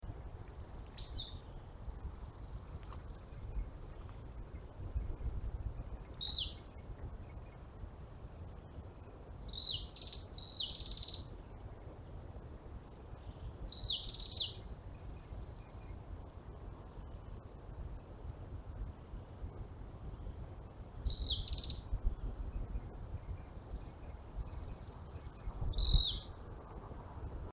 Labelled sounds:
Dark-necked Tailorbird (Orthotomus atrogularis)
- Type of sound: call
- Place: Khao Yai National Park, Nakhon Ratchasima, Thailand
- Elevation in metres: 750
- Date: 2018-07-15 11:14